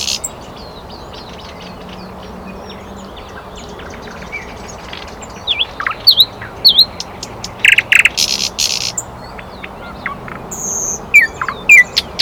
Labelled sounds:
Thrush Nightingale (Luscinia luscinia)
- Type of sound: song